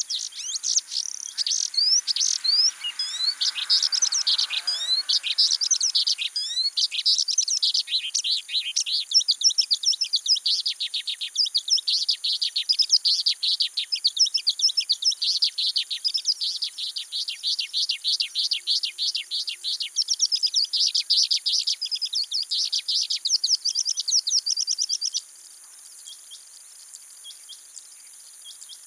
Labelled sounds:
Oriental Skylark (Alauda gulgula)
- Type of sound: song